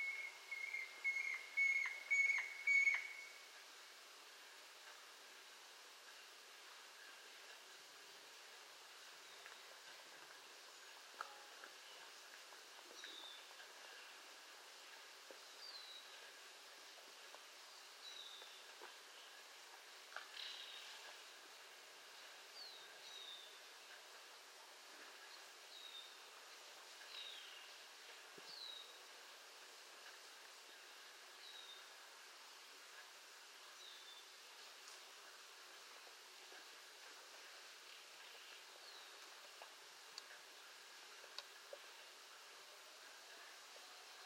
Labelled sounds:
Eared Quetzal (Euptilotis neoxenus)